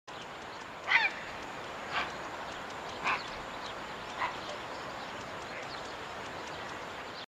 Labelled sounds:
Grey Heron (Ardea cinerea)
- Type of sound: flight call
- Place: cerro de la cigueña, los palacios, sevilla, andalucía, Spain
- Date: 2015-07-01